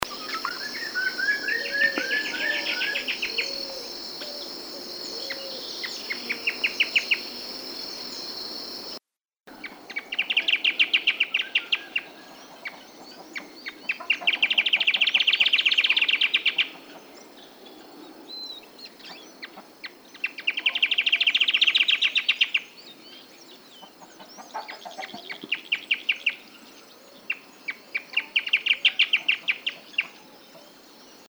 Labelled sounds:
Band-tailed Hornero (Furnarius figulus)
- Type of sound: call, song
- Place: São José do Goiabal, MG, Brazil
- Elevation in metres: 380
- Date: 1998-10-26 07:00
- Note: Hotel Fazenda Barra Alegre - farmland - first cut spontaneous, second after playback